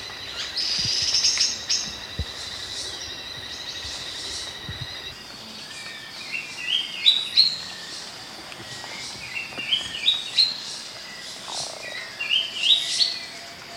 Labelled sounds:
Grey-throated Leaftosser (Sclerurus albigularis)